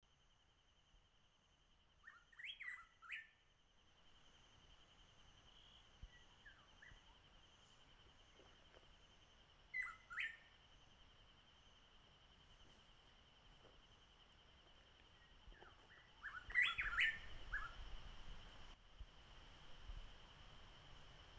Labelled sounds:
Rosy Thrush-tanager (Rhodinocichla rosea)
- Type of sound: call, song
- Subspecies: rosea
- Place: Clarita Botero, Ibagué, Tolima, Colombia
- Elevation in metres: 1500
- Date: 2008-12-03